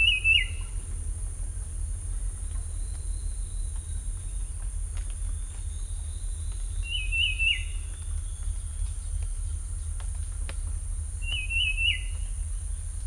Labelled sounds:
White-breasted Wood Wren (Henicorhina leucosticta)
- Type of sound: song